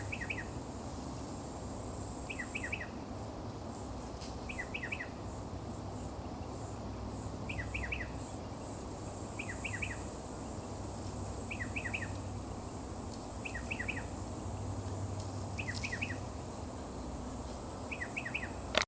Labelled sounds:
Striated Pardalote (Pardalotus striatus)